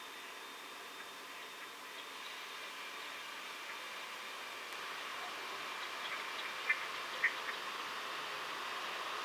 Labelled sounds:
Gadwall (Mareca strepera)
- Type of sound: nocturnal flight call
- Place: Plaça Vila VNG - Catalunya, Spain
- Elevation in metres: 20
- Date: 2021-03-24 03:16